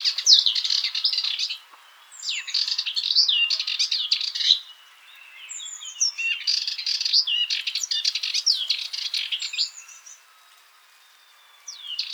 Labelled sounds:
Sardinian Warbler (Curruca melanocephala)
- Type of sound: song
- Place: Cala Moresca, Monte Argentario, Grosseto, Italy
- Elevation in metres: 250
- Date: 2011-04-20 17:00